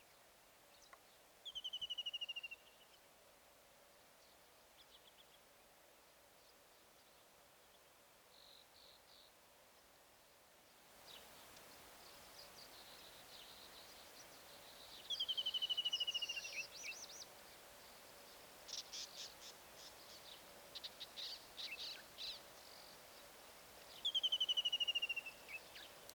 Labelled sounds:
White-throated Kingfisher (Halcyon smyrnensis)
- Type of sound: call
- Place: Riyadh, Ar-Riyad, Riyadh Province, Saudi Arabia
- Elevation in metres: 480
- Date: 2021-05-07 06:30